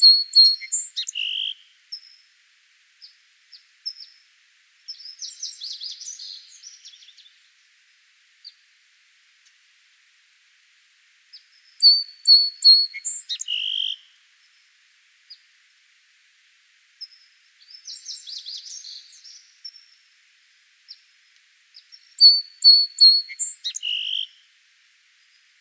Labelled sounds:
Song Sparrow (Melospiza melodia)
- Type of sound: song